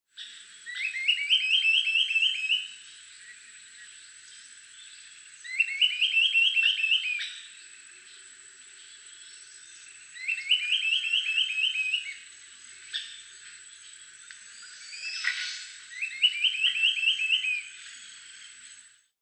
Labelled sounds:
Bright-rumped Attila (Attila spadiceus)
- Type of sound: call
- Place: La Selva biological station, Heredia, Costa Rica
- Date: 2010-03-13 05:45